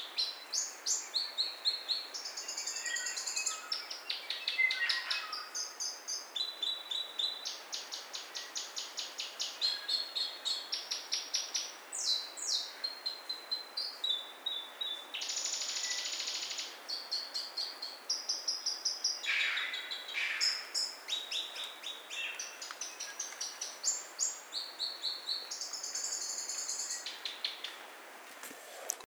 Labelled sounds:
South Island Robin (Petroica australis)
- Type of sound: song